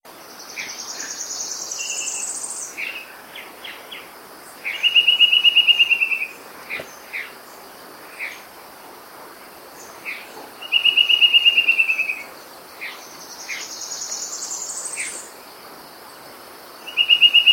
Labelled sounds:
Rufous-backed Antvireo (Dysithamnus xanthopterus)
- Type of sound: song
- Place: Orleans, Santa Catarina, Brazil
- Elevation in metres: 1000
- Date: 2014-03-09 10:00